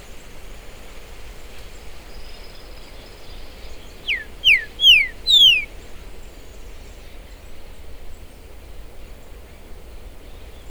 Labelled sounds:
Green-winged Saltator (Saltator similis)
- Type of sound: song